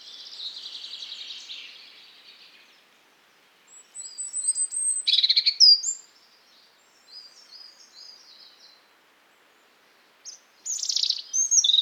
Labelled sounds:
European Robin (Erithacus rubecula)
- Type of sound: song